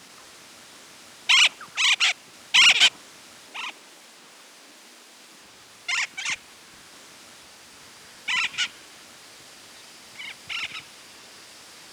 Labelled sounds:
Blue-crowned Parakeet (Thectocercus acuticaudatus)
- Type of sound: flight call
- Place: Fazenda Rio Negro, Rio Negro, Aquidauana, Mato Grosso do Sul, Brazil
- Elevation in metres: 115
- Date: 1999-05-31 16:20
- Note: DCB 256-2